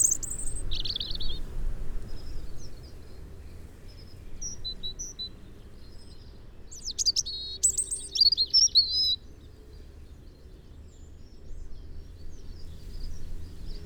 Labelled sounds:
European Robin (Erithacus rubecula)
- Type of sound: song